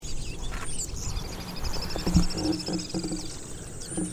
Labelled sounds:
Rock Pratincole (Glareola nuchalis)
- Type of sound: song
- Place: Mbam et Djerem National Park, Sanaga river, near to the WCS research station for Chimpanzee studies, Cameroon
- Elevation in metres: 700
- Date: 2019-03-04 16:00
- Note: Same flock as XC465352 but 3 minutes later